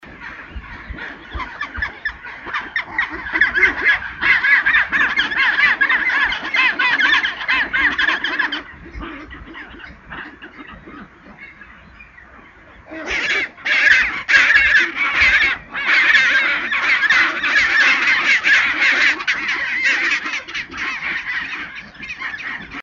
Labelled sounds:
Chinstrap Penguin (Pygoscelis antarcticus)
- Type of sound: call
- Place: Baily's Head, Deception Is., Antarctica
- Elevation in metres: 10
- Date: 2002-12-26 15:40